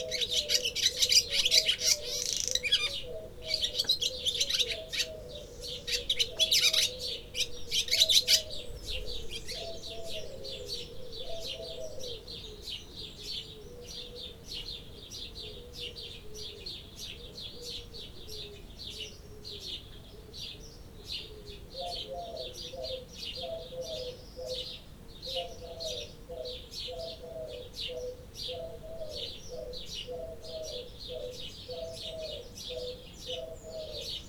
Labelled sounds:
Barn Swallow (Hirundo rustica)
- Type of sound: call